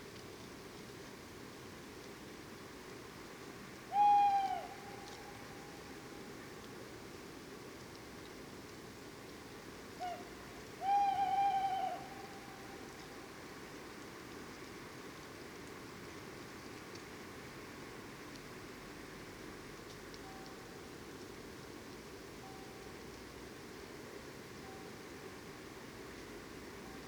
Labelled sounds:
Tawny Owl (Strix aluco)